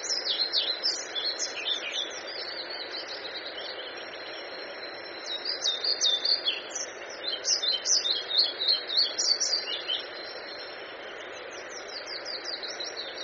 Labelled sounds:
European Pied Flycatcher (Ficedula hypoleuca)
- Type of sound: song